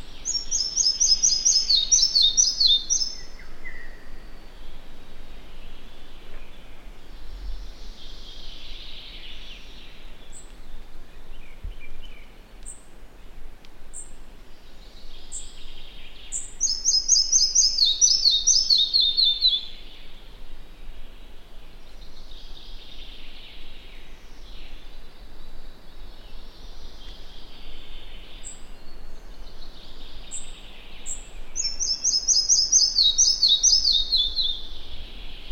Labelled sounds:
Red-breasted Flycatcher (Ficedula parva)
- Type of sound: song